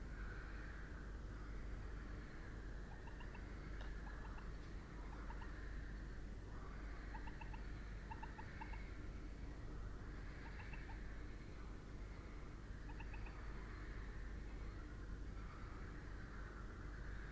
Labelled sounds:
Common Moorhen (Gallinula chloropus)
- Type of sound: flight call, nocturnal flight call
- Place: Kortrijk, West-Vlaanderen, Vlaanderen, Belgium
- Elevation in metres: 20
- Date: 2020-04-13 01:30
- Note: As an experiment, I wanted to hear the bird 'live' and also record it. Clearly a flying / migrating bird, attracted to a nearby pool with lots of frogs